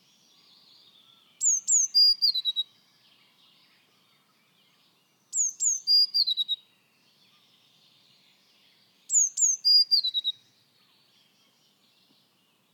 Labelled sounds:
Eurasian Blue Tit (Cyanistes caeruleus)
- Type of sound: song
- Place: Långsjö, Borlänge, Sweden
- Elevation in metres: 150
- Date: 2014-06-01 04:17
- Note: A single bird singing in a high tree. The same bird as in XC204385; yet another type of song. Some traffic noise filtered away